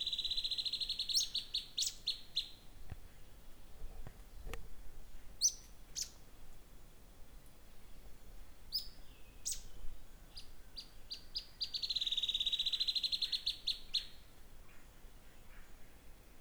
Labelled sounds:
Lesser Woodcreeper (Xiphorhynchus fuscus)